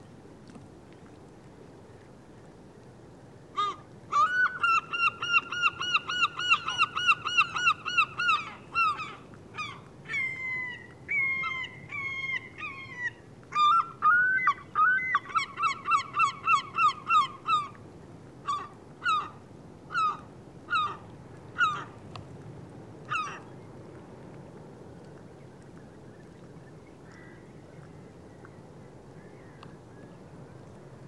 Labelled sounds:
European Herring Gull (Larus argentatus)
- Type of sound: call, flight call
- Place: Ballyvoge, Cork, County Cork, Ireland
- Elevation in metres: 50
- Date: 2022-02-10 08:00